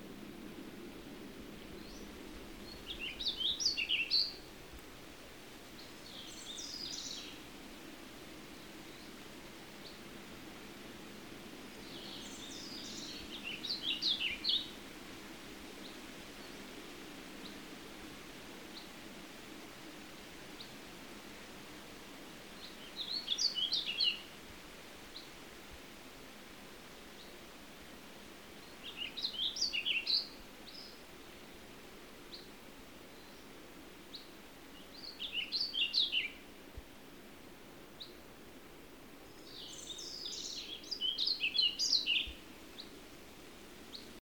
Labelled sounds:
American Dusky Flycatcher (Empidonax oberholseri)
- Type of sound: call